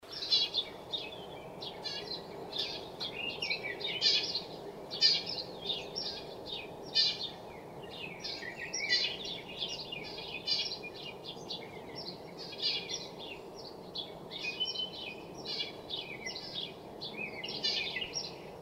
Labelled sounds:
Eurasian Tree Sparrow (Passer montanus)
- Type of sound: call
- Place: Palazzolo sull'Oglio, Brescia, Lombardy, Italy
- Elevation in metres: 180
- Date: 2012-05-17 08:30